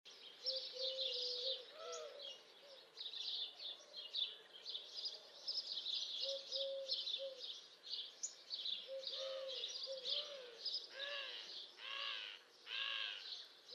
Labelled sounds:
Eurasian Collared Dove (Streptopelia decaocto)
- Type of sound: call, song
- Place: Rodeo, Hidalgo County, New Mexico, United States
- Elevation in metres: 1200
- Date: 2015-05-30 07:36
- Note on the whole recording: multiple birds involved; calls were given by birds in flight; interval shortened at 2:54; 2nd recording of these birds